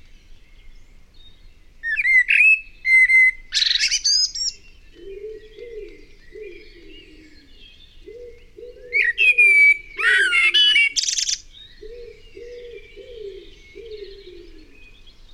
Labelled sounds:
Common Blackbird (Turdus merula)
- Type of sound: song